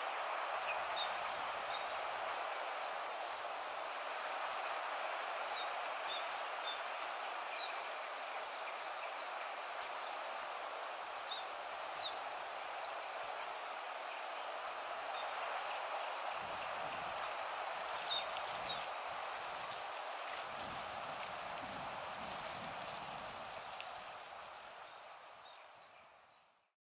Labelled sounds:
Western Spindalis (Spindalis zena)
- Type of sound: call